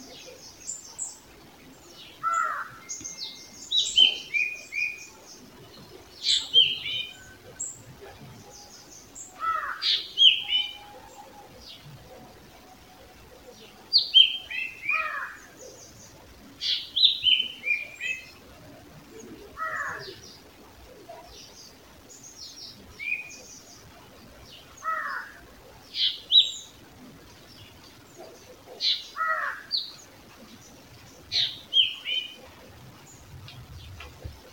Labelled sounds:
Golden-fronted Leafbird (Chloropsis aurifrons)